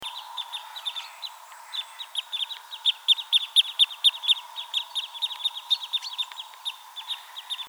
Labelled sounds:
Parrot Crossbill (Loxia pytyopsittacus)
- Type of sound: flight call
- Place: Gotland, Gotlands län, Sweden
- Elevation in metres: 0
- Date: 2022-09-23 09:02
- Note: 100MHZ highpass filter